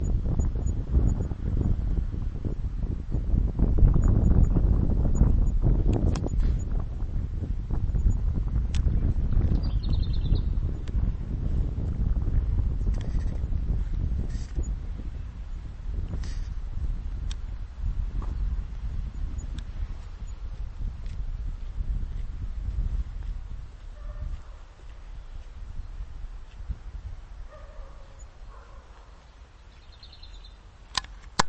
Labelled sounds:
Lesser Whitethroat (Curruca curruca)
- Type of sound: song
- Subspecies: curruca
- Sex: male
- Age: adult
- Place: Gmina Kęty (near Kęty), Powiat oświęcimski, Małopolskie, Poland
- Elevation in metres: 280
- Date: 2021-04-23 12:58
- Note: second Sylvia curruca in this year